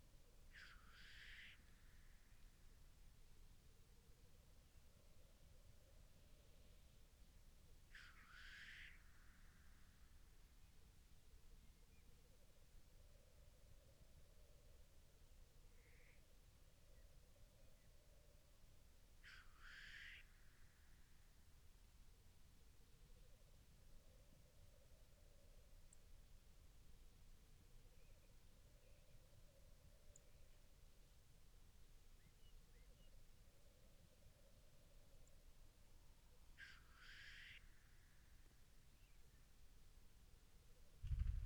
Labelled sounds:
Black Grouse (Lyrurus tetrix)